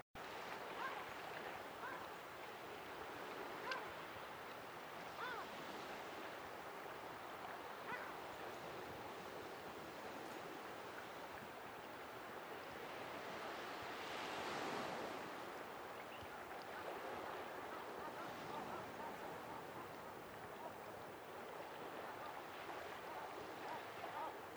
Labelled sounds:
Yellow-footed Gull (Larus livens)
- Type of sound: call